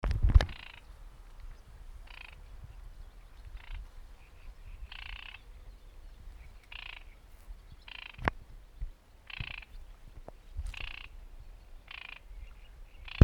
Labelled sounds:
Eurasian Reed Warbler (Acrocephalus scirpaceus)
- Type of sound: alarm call
- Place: Gmina Milicz, milicki, Województwo dolnośląskie, Poland
- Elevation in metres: 110
- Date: 2019-06-19 17:00